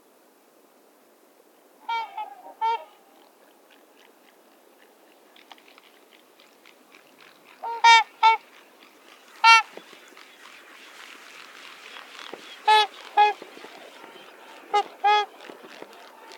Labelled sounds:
Trumpeter Swan (Cygnus buccinator)
- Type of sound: call, flight call, wing noise
- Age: adult
- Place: Sinlaheken Wildlife area, Okanogan County, Washington, United States
- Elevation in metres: 460
- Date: 2019-12-31 08:00
- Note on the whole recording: A group of 10 birds taking off from a larger group of 21 swimming in a small bit of open water flying around to gain a bit of altitude and then heading to the next small lake south with an equally small amount of open water in a frozen lake. Wing noise can be heard at the beginning of the recording and at 1:20 the wing noise of a Common Goldeneye in the lake can be heard as it also takes off